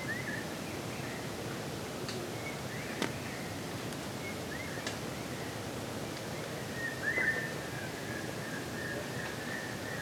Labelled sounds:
Large Hawk-Cuckoo (Hierococcyx sparverioides)
- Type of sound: song